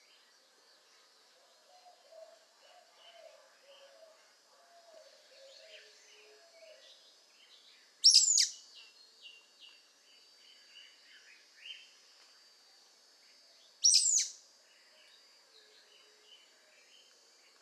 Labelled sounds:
Sulphur-bellied Flycatcher (Myiodynastes luteiventris)
- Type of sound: call